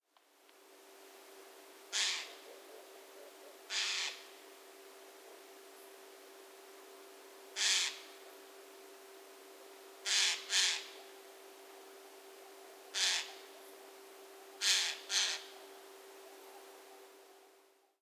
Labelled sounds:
Eurasian Jay (Garrulus glandarius)
- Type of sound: call
- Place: ROD Browarnik (near Tychy), Tychy, śląskie, Poland
- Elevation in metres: 260
- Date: 2020-08-23 19:08
- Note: Mixed forest, high pass filter 300 Hz, 48 dB, MKE 600, ZOOM H1n